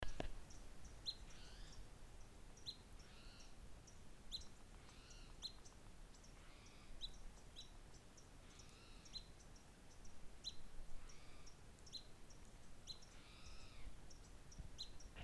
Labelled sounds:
Hammond's Flycatcher (Empidonax hammondii)
- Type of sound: call
- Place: Hunter Canyon, Cochise County, Arizona, United States
- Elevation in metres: 1900
- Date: 2016-12-25 12:00